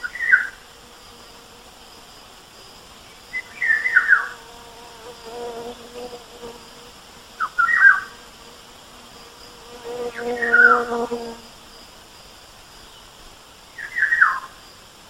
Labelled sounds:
Eurasian Golden Oriole (Oriolus oriolus)
- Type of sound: song